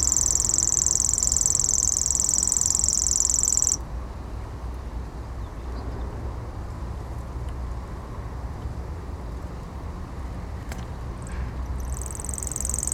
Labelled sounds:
Common Grasshopper Warbler (Locustella naevia)
- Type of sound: song